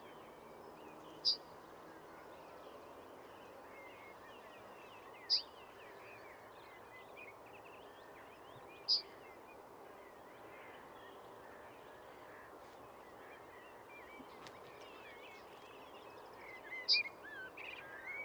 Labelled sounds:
Yellowhammer (Emberiza citrinella)
- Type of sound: call